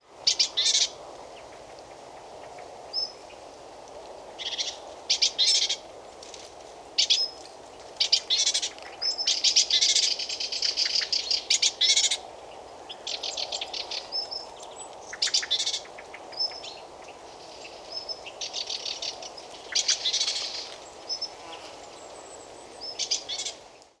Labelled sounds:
Great Tit (Parus major)
- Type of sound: alarm call
- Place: Yumurtalık Lagünleri Milli Parkı (Halep çamı ormanı), Adana, Turkey
- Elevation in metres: 0
- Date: 2020-12-27 10:00
- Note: High-pass filtered (750Hz, 12dB). r05 + pro mini parabolic